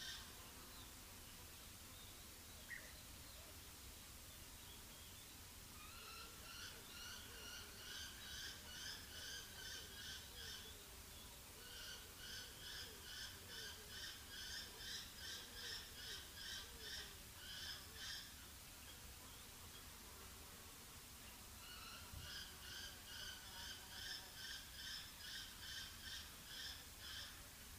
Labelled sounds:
Common Kestrel (Falco tinnunculus)